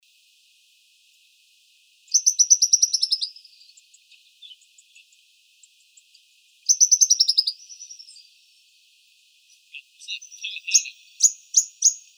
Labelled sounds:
Fork-tailed Sunbird (Aethopyga christinae)
- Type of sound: song
- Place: Shenzhen, Guangdong, China
- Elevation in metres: 130
- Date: 2019-12-21 08:30